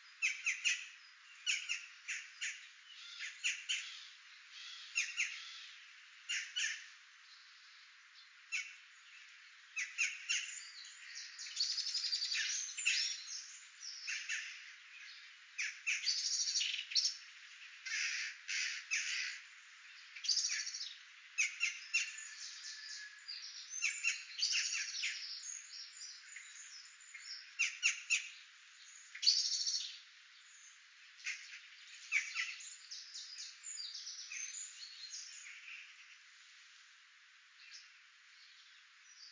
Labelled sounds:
Western Jackdaw (Coloeus monedula)